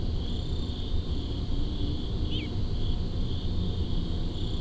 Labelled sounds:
Rose-breasted Grosbeak (Pheucticus ludovicianus)
- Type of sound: nocturnal flight call
- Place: Elkins Park, PA, United States
- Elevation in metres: 60
- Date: 2023-09-20 02:10